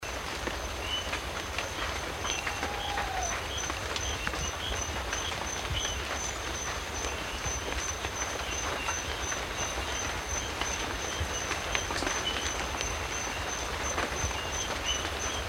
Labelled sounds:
Choco Screech Owl (Megascops centralis)
- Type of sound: song
- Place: Pichincha: Río Guaycuyacu, Ecuador
- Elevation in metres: 510
- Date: 2015-02-17 20:35